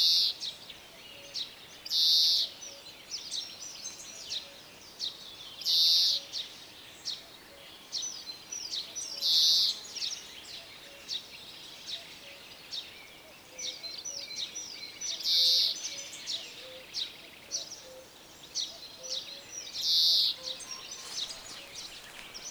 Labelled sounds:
European Greenfinch (Chloris chloris)
- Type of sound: song